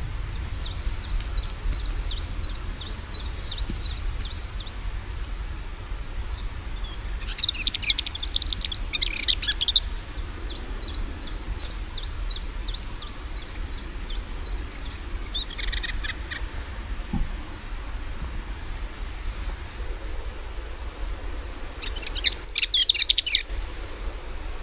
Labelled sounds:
Eastern Subalpine Warbler (Curruca cantillans)
- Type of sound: song